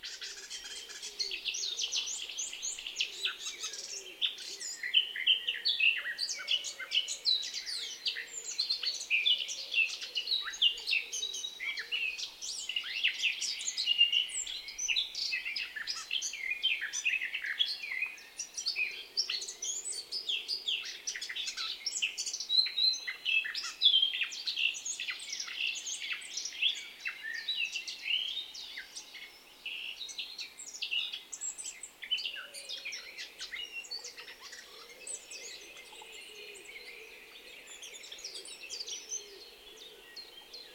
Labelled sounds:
Eurasian Blackcap (Sylvia atricapilla)
- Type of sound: imitation, song
- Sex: male
- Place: Stolowe Mts. National Park, near Kudowa-Zdroj, Poland
- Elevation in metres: 700
- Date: 2019-05-31 06:00
- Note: exciting bird's song with no breakes; sounds like Garden Warbler (I have seeing the bird)